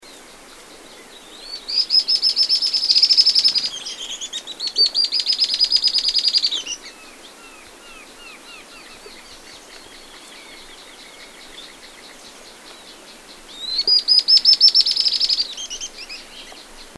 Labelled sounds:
Itatiaia Spinetail (Asthenes moreirae)
- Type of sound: song
- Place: Alto Caparaó, Espírito Santo, Brazil
- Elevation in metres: 2600
- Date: 2016-09-23 06:30